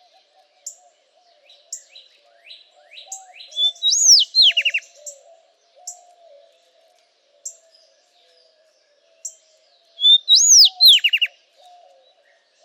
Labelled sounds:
Happy Wren (Pheugopedius felix)
- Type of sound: song